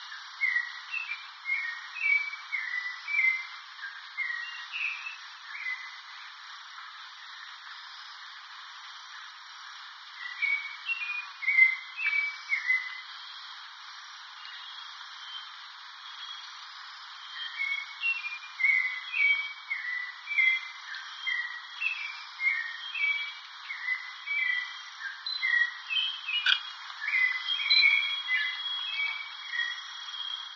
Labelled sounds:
Hauxwell's Thrush (Turdus hauxwelli)
- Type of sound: song
- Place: Cristalino Jungle Lodge, MT, Brazil
- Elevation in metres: 260
- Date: 2017-09-25 09:30